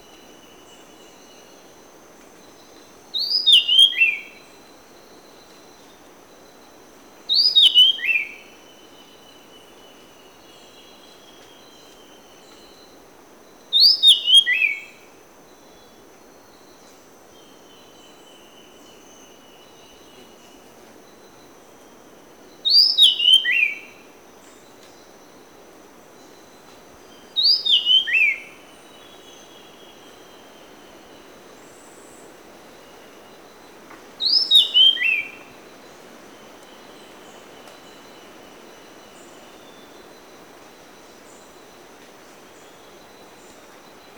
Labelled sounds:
White-breasted Wood Wren (Henicorhina leucosticta)